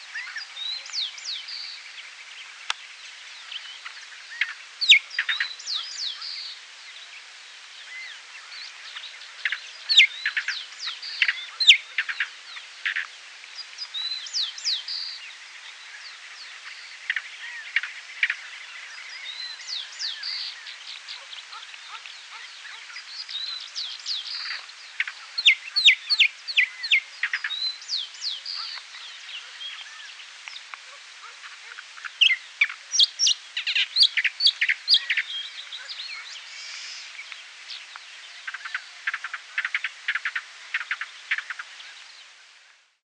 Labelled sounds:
Chilean Mockingbird (Mimus thenca)
- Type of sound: song